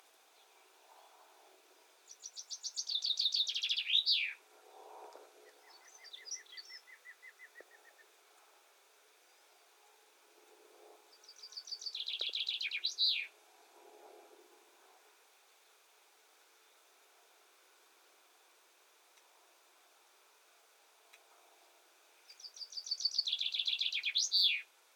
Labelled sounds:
Common Chaffinch (Fringilla coelebs)
- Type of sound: song
- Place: Tubize, Brabant Wallon, Wallonie, Belgium
- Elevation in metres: 100
- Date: 2019-04-21 11:10
- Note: Milieu agricole